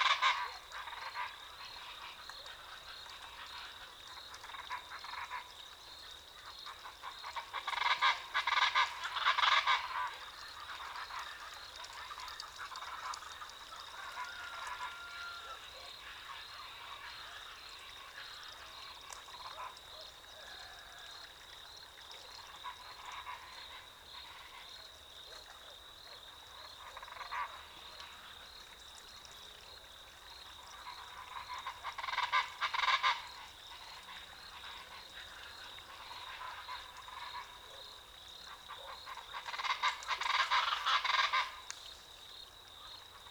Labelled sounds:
West Mexican Chachalaca (Ortalis poliocephala)
- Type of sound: song